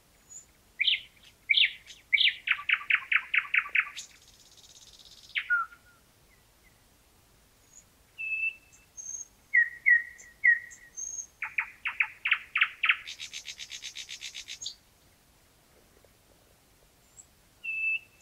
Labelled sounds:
Thrush Nightingale (Luscinia luscinia)
- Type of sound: song